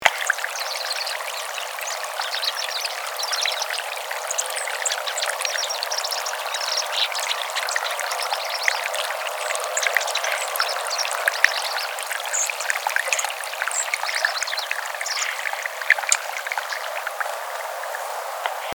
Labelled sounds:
Dark-eyed Junco (Junco hyemalis)
- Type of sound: song, short range song
- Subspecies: hyemalis
- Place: Percha Dam, Caballo Lake State Park, Sierra Co., New Mexico, United States
- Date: 2008-02-24 11:00